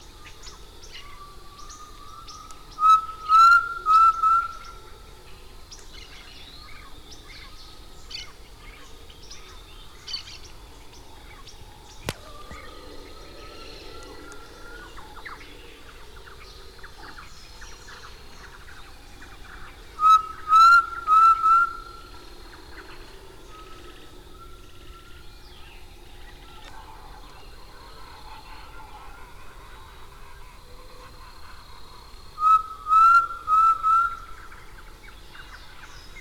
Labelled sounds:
Undulated Tinamou (Crypturellus undulatus)
- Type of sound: song
- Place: Pantanal, Porto Jofre area, Mato Grosso, Brazil
- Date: 2005-07-29 06:30
- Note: ID certainty 100%. (Archiv. tape 377 side A track 15 seq. A)